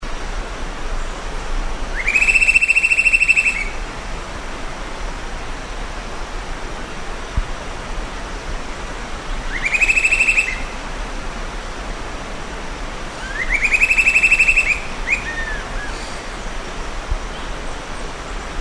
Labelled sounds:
Grey-hooded Attila (Attila rufus)
- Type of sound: call
- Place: Serra do Prata, Sambaqui Rd, S of Morretes, e Paraná, Brazil
- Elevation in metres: 15
- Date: 1998-12-16 09:07